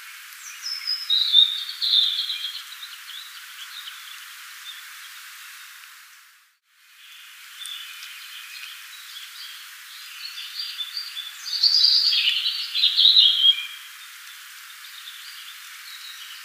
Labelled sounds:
European Robin (Erithacus rubecula)
- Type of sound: song